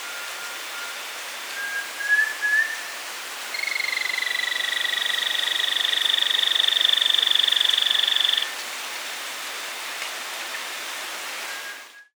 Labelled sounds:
Trilling Tapaculo (Scytalopus parvirostris)
- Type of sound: song